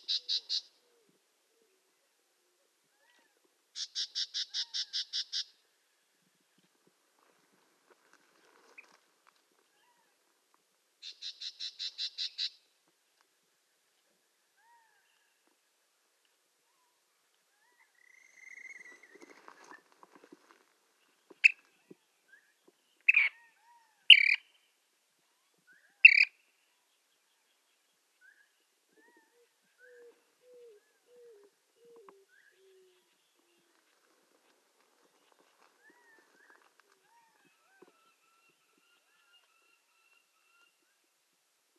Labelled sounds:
Ash-throated Flycatcher (Myiarchus cinerascens)